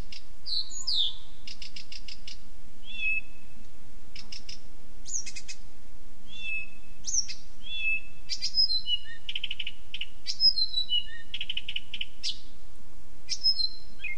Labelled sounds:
Blyth's Reed Warbler (Acrocephalus dumetorum)
- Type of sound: song